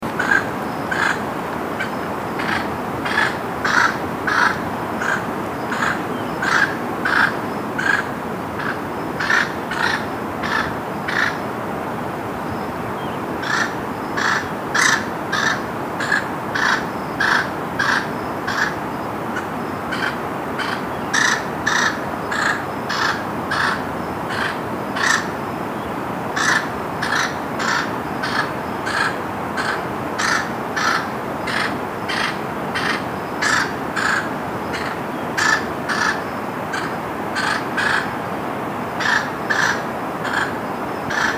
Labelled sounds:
Yellow-browed Toucanet (Aulacorhynchus huallagae)
- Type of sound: song
- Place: el Orfedon, rio Huabayacu, San Martin, Peru
- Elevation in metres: 2380
- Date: 2013-07-05 10:00